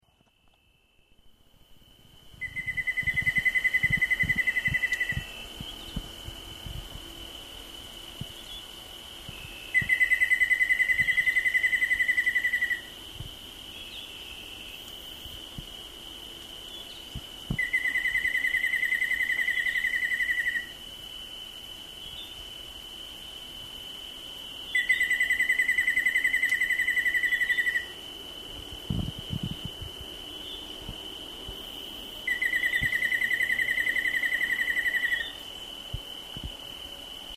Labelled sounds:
Chestnut Antpitta (Grallaria blakei)
- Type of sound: song
- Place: ECOAN Lodge, Abra Patricia, San Martin, Peru
- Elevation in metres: 2300
- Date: 2008-05-19 18:00
- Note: probably same bird as in XC20782